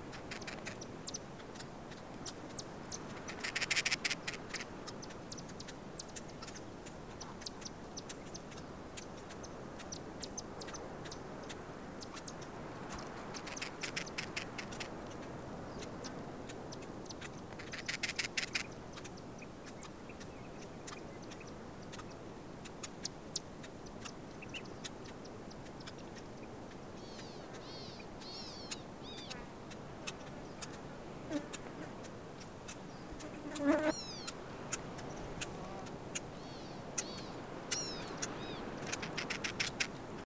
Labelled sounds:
Cactus Wren (Campylorhynchus brunneicapillus)
- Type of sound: call